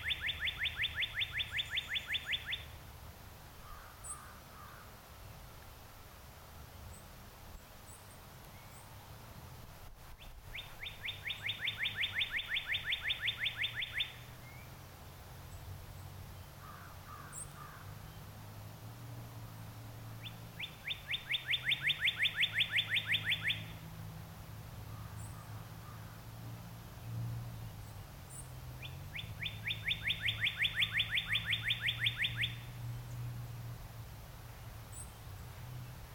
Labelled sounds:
Northern Cardinal (Cardinalis cardinalis)
- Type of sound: song